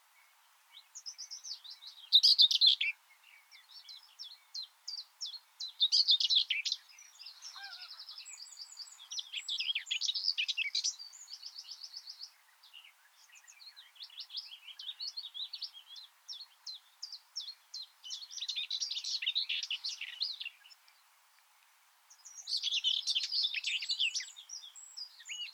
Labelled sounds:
Common Whitethroat (Curruca communis)
- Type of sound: song